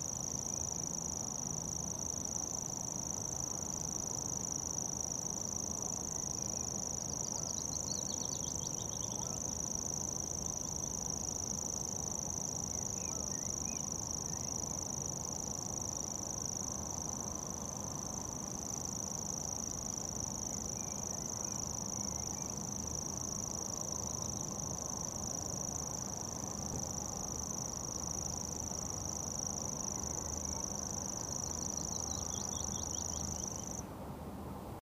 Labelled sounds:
Common Grasshopper Warbler (Locustella naevia)
- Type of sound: song